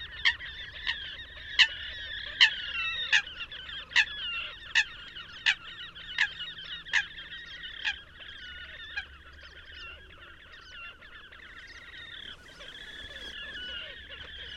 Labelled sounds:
Horned Grebe (Podiceps auritus)